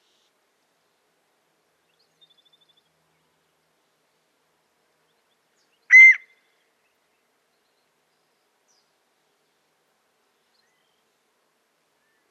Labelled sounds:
Scaled Quail (Callipepla squamata)